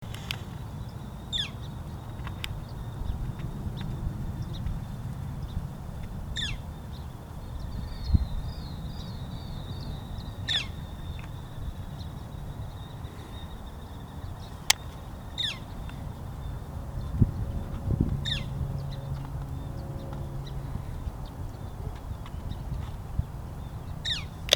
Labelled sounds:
Northern Flicker (Colaptes auratus)
- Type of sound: call
- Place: Frisco, Denton County, Texas, United States
- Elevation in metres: 160
- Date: 2019-01-27 09:30